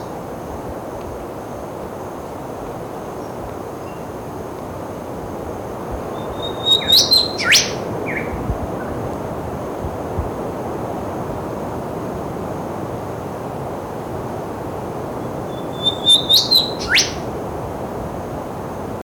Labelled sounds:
Tongan Whistler (Pachycephala jacquinoti)
- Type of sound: song